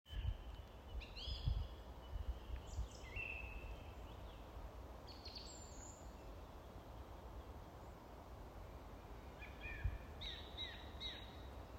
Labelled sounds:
Song Thrush (Turdus philomelos)
- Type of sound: song
- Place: Ystad Municipality, Skåne County, Sweden
- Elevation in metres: 40
- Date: 2024-03-27 17:45